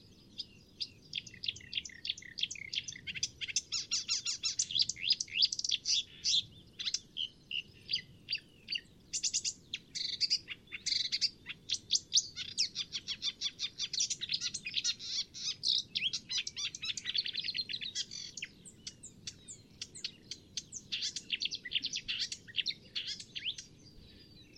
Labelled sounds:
Marsh Warbler (Acrocephalus palustris)
- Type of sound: song
- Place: Vänersborg Municipality, Västra Götalands län, Sweden
- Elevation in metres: 60
- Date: 2020-05-31 06:00